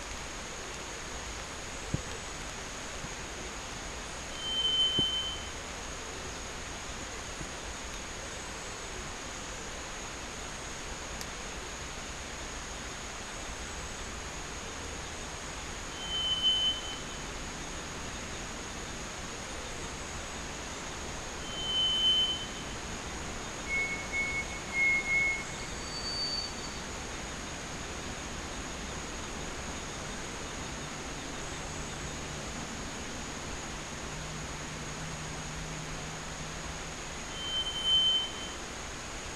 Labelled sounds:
Rufous-throated Solitaire (Myadestes genibarbis)
- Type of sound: song